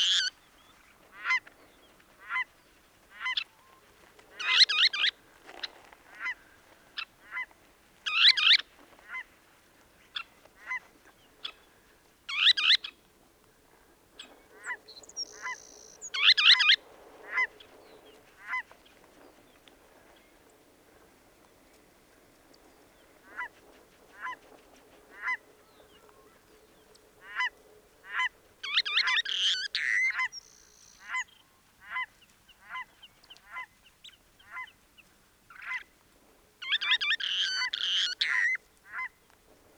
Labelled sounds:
Stilt Sandpiper (Calidris himantopus)